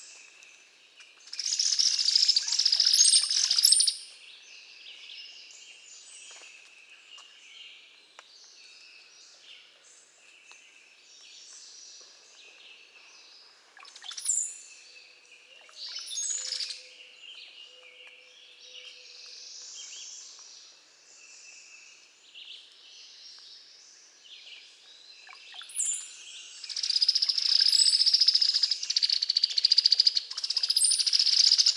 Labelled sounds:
Brown-headed Cowbird (Molothrus ater)